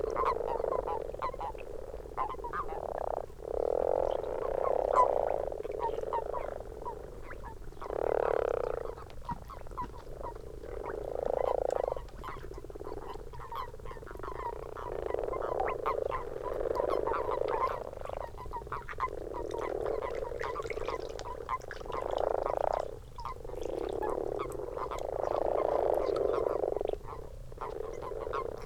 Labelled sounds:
Common Frog (Rana temporaria)
- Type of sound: advertisement call